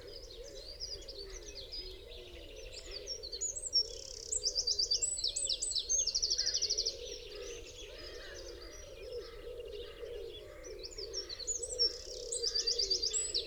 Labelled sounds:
Eurasian Wren (Troglodytes troglodytes)
- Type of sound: song